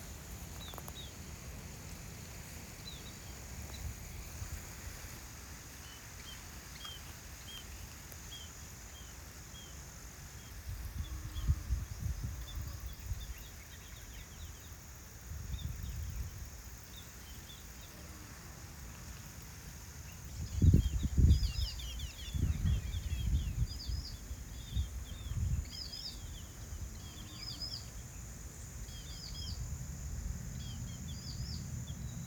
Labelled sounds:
Scaly-breasted Munia (Lonchura punctulata)
- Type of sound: call, flight call
- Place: Nayang wetlands, Haikou, Hainan, China
- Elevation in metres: 10
- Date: 2024-03-04 17:00